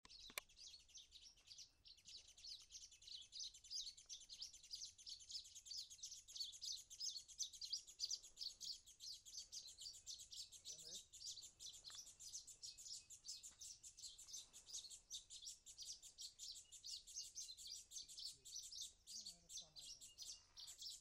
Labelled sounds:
Santa Marta Warbler (Myiothlypis basilica)
- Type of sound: song
- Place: above RNA El Dorado, Sierra de Santa Marta, Magdalena, Colombia
- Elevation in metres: 2600
- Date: 2016-04-05 07:30
- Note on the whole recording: Two birds (presumably a pair) singing